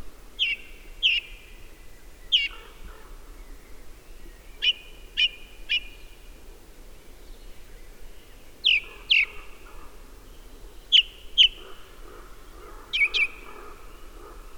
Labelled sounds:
Ring Ouzel (Turdus torquatus)
- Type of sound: song